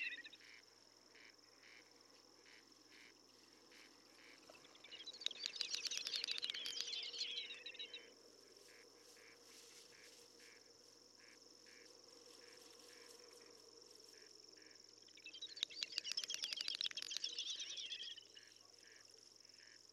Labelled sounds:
Great Snipe (Gallinago media)